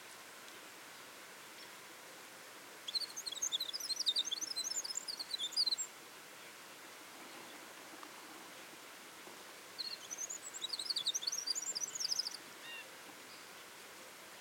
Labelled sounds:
Winter Wren (Troglodytes hiemalis)